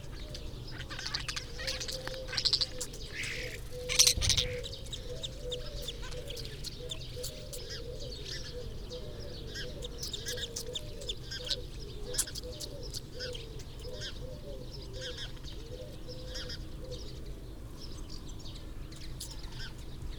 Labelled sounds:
Common Starling (Sturnus vulgaris)
- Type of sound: call